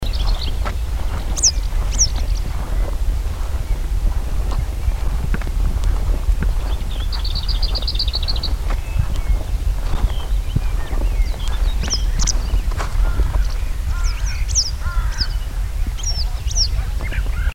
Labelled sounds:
Western Yellow Wagtail (Motacilla flava)
- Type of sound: flight call
- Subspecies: thunbergi
- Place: Hallands Väderö, Sweden
- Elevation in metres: 10
- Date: 2019-05-20 12:00